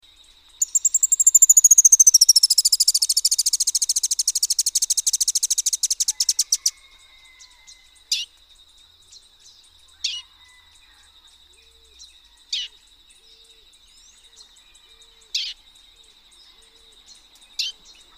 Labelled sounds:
Chiriqui Yellowthroat (Geothlypis chiriquensis)
- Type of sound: call
- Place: San Joaquin Marsh, San Vito, Puntarenas, Costa Rica
- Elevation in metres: 1100
- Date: 2011-02-08 06:10
- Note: response to playback of XC71499, from a female bird; two call types in this cut